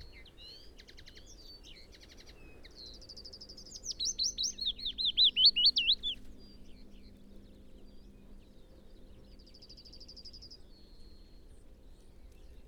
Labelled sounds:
Willow Warbler (Phylloscopus trochilus)
- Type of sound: song